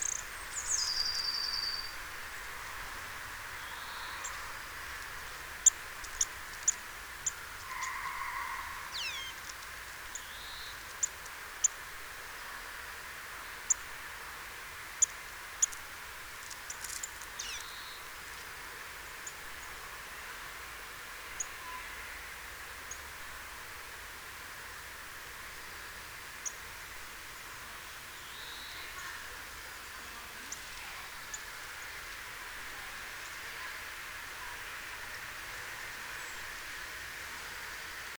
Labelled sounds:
Eurasian Nuthatch (Sitta europaea)
- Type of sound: call